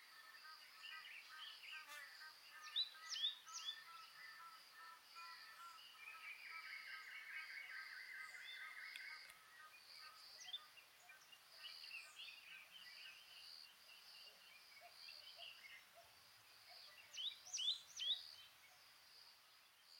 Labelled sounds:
Golden-breasted Bunting (Emberiza flaviventris)
- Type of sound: song